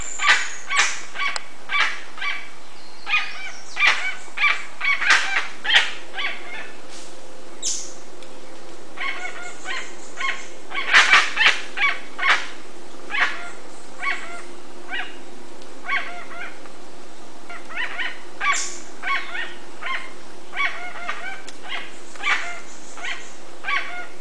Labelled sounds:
Dusky-legged Guan (Penelope obscura)
- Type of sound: call, song
- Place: Sitio Tomio, Salete, Santa Catarina State, Brazil
- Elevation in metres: 460
- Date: 2011-01-13 08:51